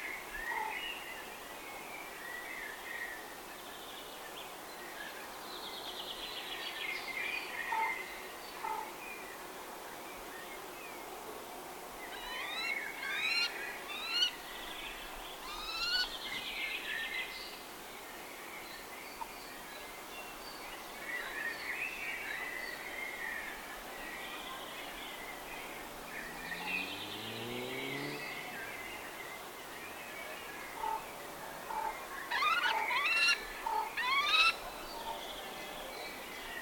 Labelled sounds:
Common Kestrel (Falco tinnunculus)
- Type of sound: call